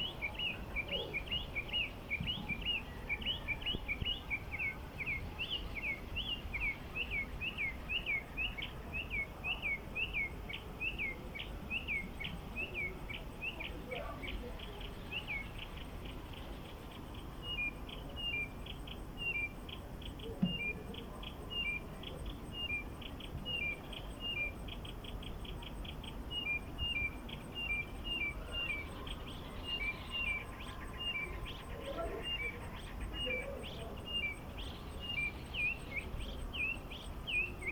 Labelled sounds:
African Thrush (Turdus pelios)
- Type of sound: song